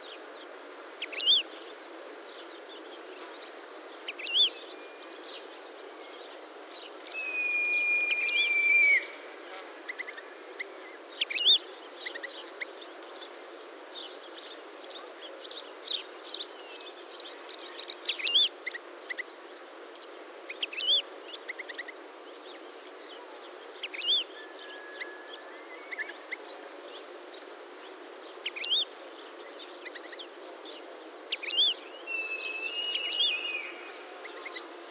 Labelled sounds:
Red Kite (Milvus milvus)
- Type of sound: call